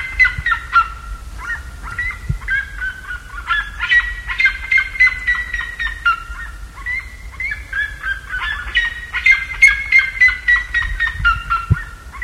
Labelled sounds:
Red-legged Seriema (Cariama cristata)
- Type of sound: call?